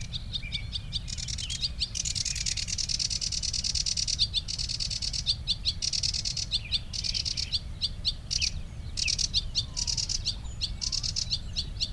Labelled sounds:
Sedge Warbler (Acrocephalus schoenobaenus)
- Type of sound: song